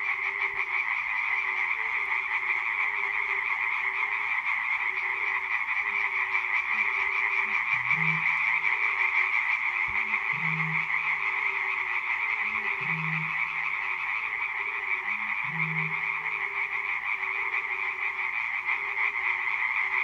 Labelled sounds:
Eurasian Bittern (Botaurus stellaris)
- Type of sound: song